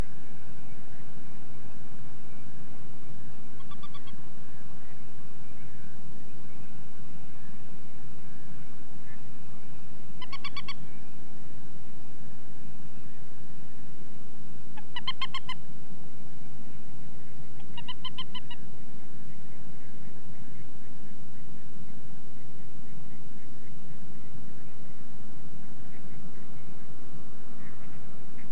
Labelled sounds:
Common Moorhen (Gallinula chloropus)
- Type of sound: nocturnal flight call
- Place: Tacumshane, Wexford, County Wexford, Ireland
- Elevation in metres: 0
- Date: 2022-04-29 02:00